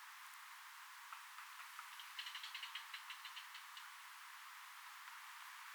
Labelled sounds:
Ring Ouzel (Turdus torquatus)
- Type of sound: call
- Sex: male
- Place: Hel, Powiat pucki, pomorskie, Poland
- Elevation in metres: 5
- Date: 2019-10-05 11:00